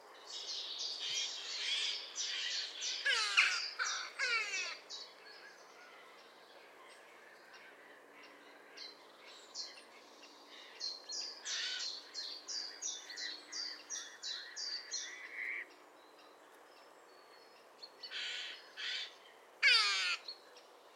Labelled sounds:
Western Jackdaw (Coloeus monedula)
- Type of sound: call
- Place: Hensies, Hainaut, Wallonie, Belgium
- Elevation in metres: 20
- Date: 2021-03-07 09:55